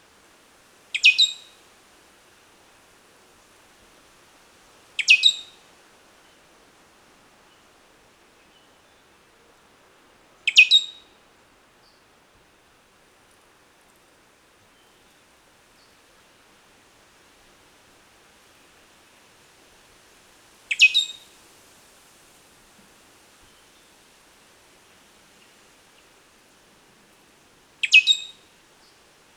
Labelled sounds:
Crescent Honeyeater (Phylidonyris pyrrhopterus)
- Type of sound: call